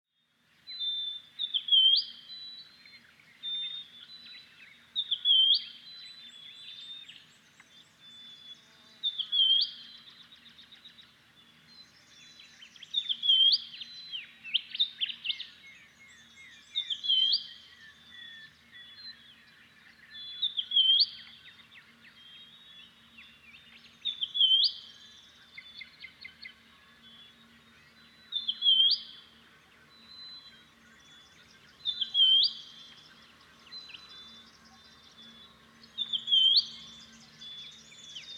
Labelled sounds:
Southern Scrub Robin (Drymodes brunneopygia)
- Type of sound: song
- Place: Nombinnie Nature Reserve, New South Wales, Australia
- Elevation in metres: 160
- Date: 2021-10-05 07:30